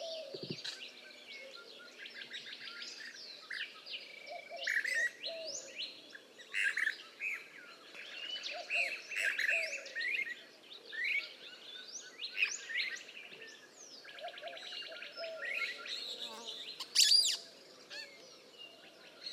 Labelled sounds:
Sulphur-bellied Flycatcher (Myiodynastes luteiventris)